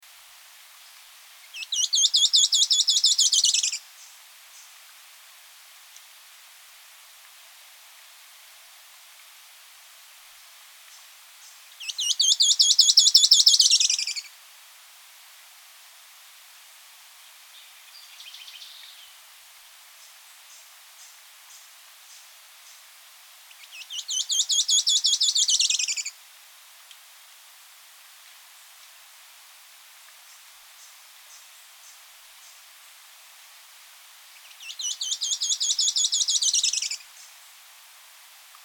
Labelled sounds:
Maquis Canastero (Asthenes heterura)
- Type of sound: song
- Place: Cerro Tunari area, Bolivia
- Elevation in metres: 2800
- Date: 2000-02-05 10:45